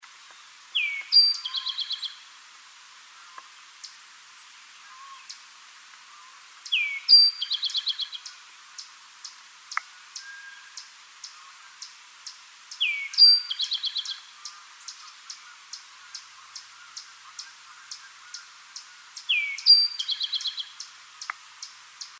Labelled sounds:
Eastern Towhee (Pipilo erythrophthalmus)
- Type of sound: song
- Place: Bald Mountain Park, South RA, Oakland County, MI, United States
- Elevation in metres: 280
- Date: 2016-04-17 07:30